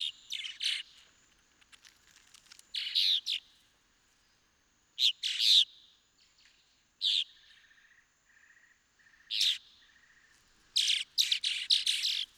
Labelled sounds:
Grey-breasted Martin (Progne chalybea)
- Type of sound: call, song
- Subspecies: chalybea
- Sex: female, male
- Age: adult
- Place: Ventanilla, Mazunte, Santa María Tonameca, Oaxaca, Mexico
- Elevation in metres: 60
- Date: 2021-01-12 09:00